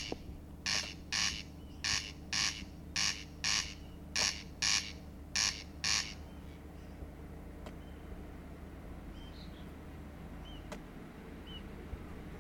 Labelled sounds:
Corn Crake (Crex crex)
- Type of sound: call